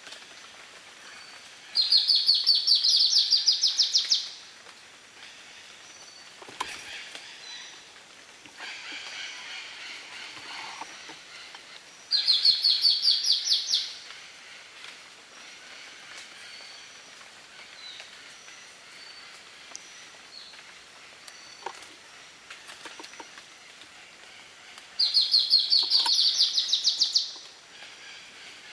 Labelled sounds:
Black-throated Antbird (Myrmophylax atrothorax)